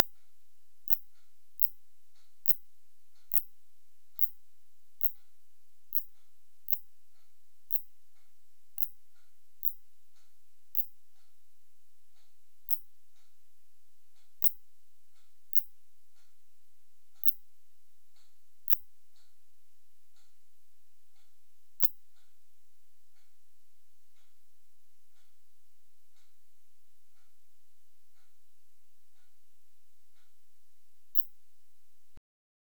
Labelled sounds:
Mediterranean Katydid (Phaneroptera nana)
- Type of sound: ? calling song
- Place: Baden-Württemberg, Heidelberg, 28 vii 2018, coll. Martina Heller, location:, Germany
- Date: 2018-08-01 03:07